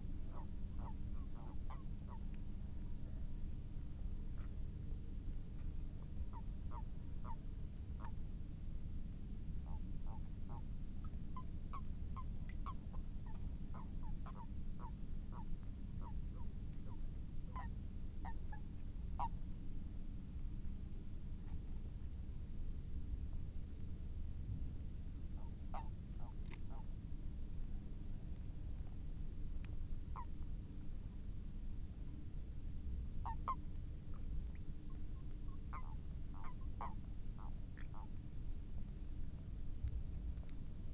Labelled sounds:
Common Toad (Bufo bufo)
- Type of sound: advertisement call